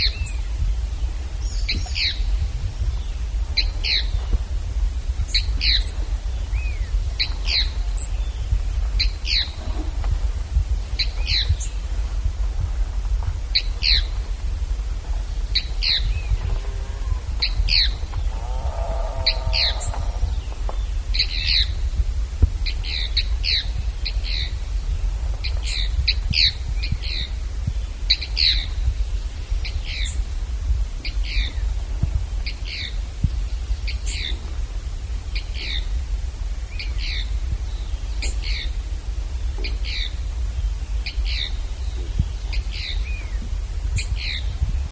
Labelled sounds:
White-browed Tapaculo (Scytalopus superciliaris)
- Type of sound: song